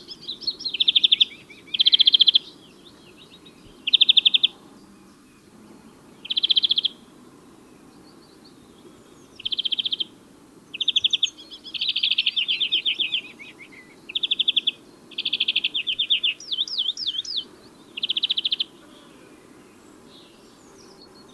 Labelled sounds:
European Greenfinch (Chloris chloris)
- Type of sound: song